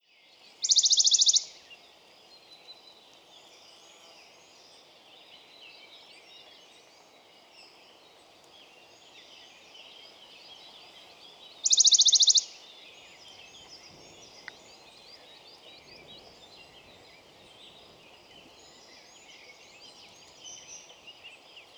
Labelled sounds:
Western Bonelli's Warbler (Phylloscopus bonelli)
- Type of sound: song
- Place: Montfort-sur-Boulzane, Aude, Occitanie, France
- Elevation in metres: 1100
- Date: 2021-05-09 12:00